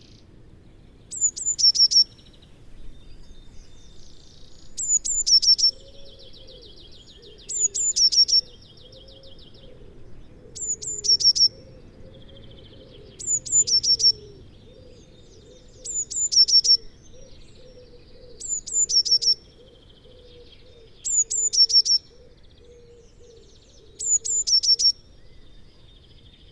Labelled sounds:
Eurasian Blue Tit (Cyanistes caeruleus)
- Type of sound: song